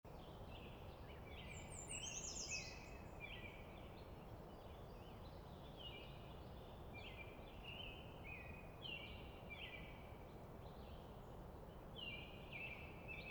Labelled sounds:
American Yellow Warbler (Setophaga aestiva)
- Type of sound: song
- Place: Trout Lake, Skamania County, Washington, United States
- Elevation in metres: 650
- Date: 2016-05-13 07:10
- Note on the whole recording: An excerpt from a longer soundscape, this bird sings six short songs over the course of this ninety-second recording. The first instance being 1.5 seconds into the clip. My rudimentary identification skills leads me to believe this is a Yellow Warbler, but I'm quite doubtful. Recorded in the tall fir woods on Mt Adams on a Spring morning, also appearing in this track are: American Robins, a Red-breasted Nuthatch (about 2/3s through), what I think is a Cassin's Finch, a Hammond's Flycatcher, and more. Feel free to ID anything you want. I'll be grateful for anything you can supply! -cheers! -andy